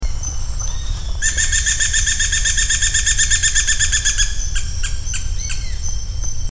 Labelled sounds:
Olive-backed Woodpecker (Gecinulus rafflesii)
- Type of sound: call
- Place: Sungai Wain Protection Forest, East Kalimantan, Borneo, Indonesia
- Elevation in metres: 50
- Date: 2005-04-24